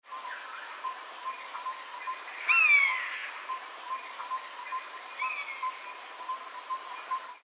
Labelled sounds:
Mountain Buzzard (Buteo oreophilus)
- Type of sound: flight call
- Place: Ruhija, Bwindi Impenetrable Forest, Kisoro, Western Region, Uganda
- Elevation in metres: 2400
- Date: 2015-02-26 10:28
- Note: Two individuals flying in circle over the road. Habitat: primary montane forest